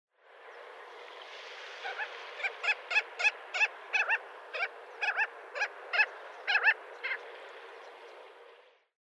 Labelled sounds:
Gull-billed Tern (Gelochelidon nilotica)
- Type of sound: flight call
- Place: Schrimpf Road, by Salton Sea, Calipatria, California, United States
- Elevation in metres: -70
- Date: 2013-04-19 12:41